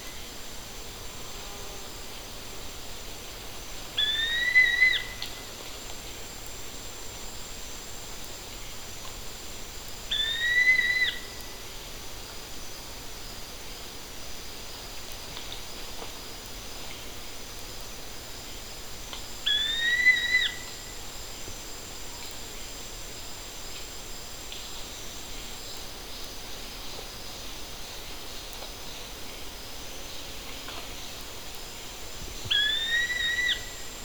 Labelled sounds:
Rufous-tailed Flatbill (Ramphotrigon ruficauda)
- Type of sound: song